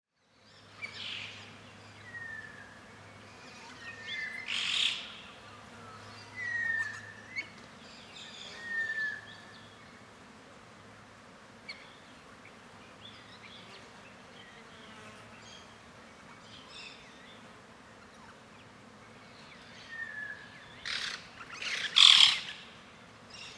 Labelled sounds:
White-winged Chough (Corcorax melanorhamphos)
- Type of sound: call
- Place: Bimbi, New South Wales, Australia
- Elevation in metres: 480
- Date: 2021-10-09 10:00